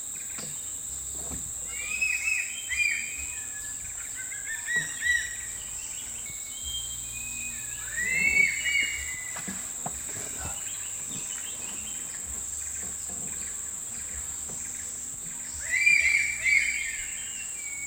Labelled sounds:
Crested Serpent Eagle (Spilornis cheela)
- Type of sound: call
- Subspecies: pallidus
- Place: Sukau, Lower Kinabatangan River, Sabah, Borneo, Malaysia
- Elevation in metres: 10
- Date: 2018-02-20 11:00